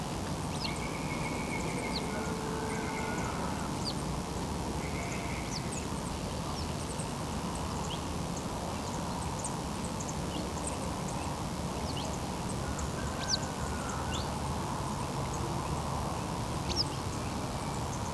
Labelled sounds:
Western Yellow Wagtail (Motacilla flava)
- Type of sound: flight call
- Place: Arrondissement de Tulle (near Lagarde-Marc-la-Tour), Corrèze, Nouvelle-Aquitaine, France
- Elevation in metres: 500
- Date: 2021-09-12 12:00